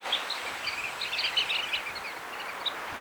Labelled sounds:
Sanderling (Calidris alba)
- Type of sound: call
- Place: Nordfriesland (near List), Schleswig-Holstein, Germany
- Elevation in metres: 0
- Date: 2021-10-09 18:00